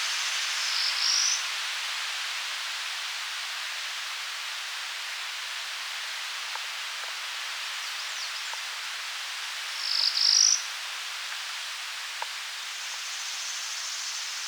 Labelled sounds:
Cerulean Warbler (Setophaga cerulea)
- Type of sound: song